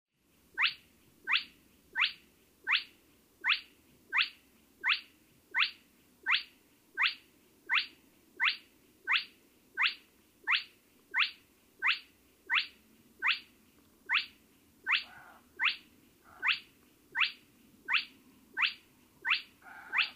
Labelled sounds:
Spotted Crake (Porzana porzana)
- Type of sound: song
- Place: Hulst, Riet- en Wulfsdijkpolder, Zeeland, Netherlands
- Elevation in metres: 0
- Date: 2021-05-28 23:00